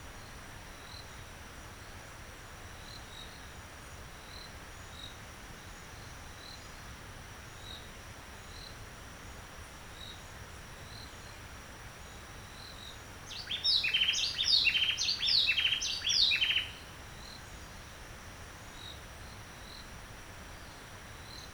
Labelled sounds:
Bay Wren (Cantorchilus nigricapillus)